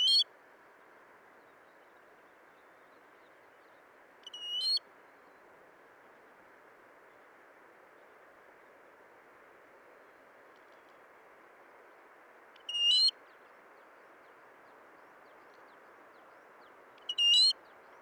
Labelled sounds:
American Golden Plover (Pluvialis dominica)
- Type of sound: alarm call